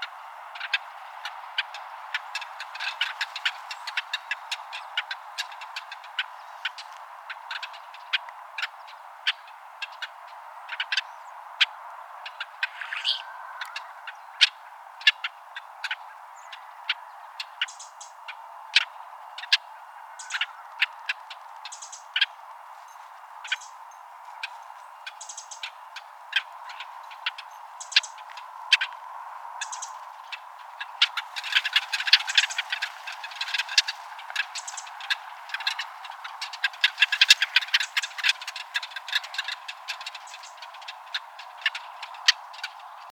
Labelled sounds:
Brewer's Blackbird (Euphagus cyanocephalus)